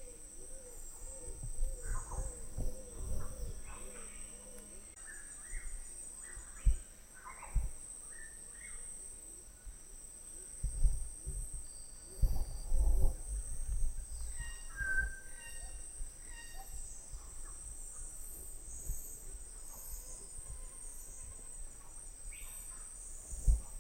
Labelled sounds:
Pale-billed Sicklebill (Drepanornis bruijnii)
- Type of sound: song